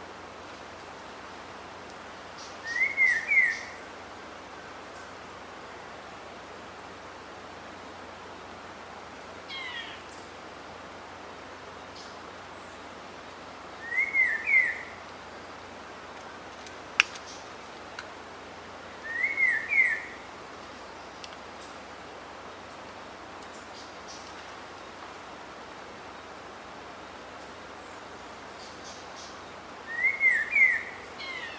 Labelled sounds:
Slate-colored Grosbeak (Saltator grossus)
- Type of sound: song